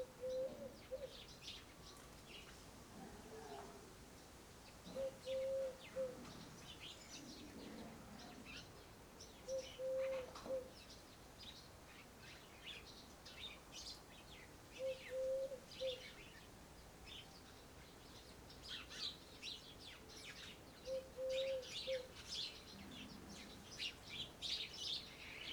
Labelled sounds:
House Sparrow (Passer domesticus)
- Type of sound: call